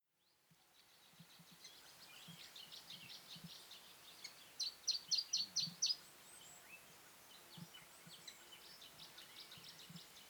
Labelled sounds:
Canary Islands Chiffchaff (Phylloscopus canariensis)
- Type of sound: song
- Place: Anaga (near Las Casas de la Cumbre), Santa Cruz de Tenerife, Canarias, Spain
- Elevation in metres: 750
- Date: 2016-04-13 10:00
- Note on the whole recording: ZOOM H2n ; High Pass Filter 1500Hz 6db